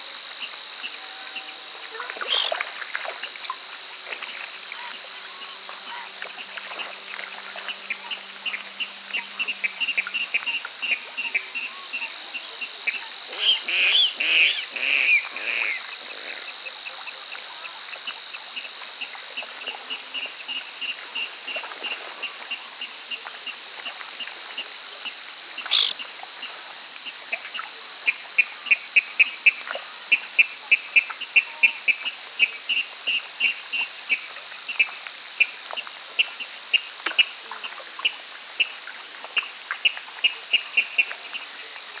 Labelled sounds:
Baillon's Crake (Zapornia pusilla)
- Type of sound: flight call, nocturnal flight call
- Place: Saint-Joachim, Loire-Atlantique, Pays de la Loire, France
- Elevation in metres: 0
- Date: 2019-06-09 00:30